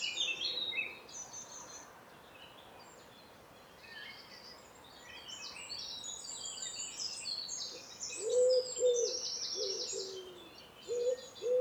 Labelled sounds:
Common Wood Pigeon (Columba palumbus)
- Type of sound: song